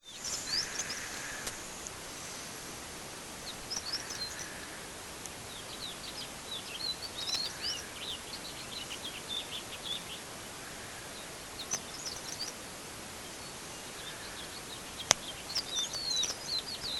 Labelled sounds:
Temminck's Lark (Eremophila bilopha)
- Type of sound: song
- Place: Har Hanegev Hadromi, Be'er Sheva, South District, Israel
- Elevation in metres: 500
- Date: 2014-04-20 08:00
- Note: Unusual short song phrase used by one male, different from the normal richer song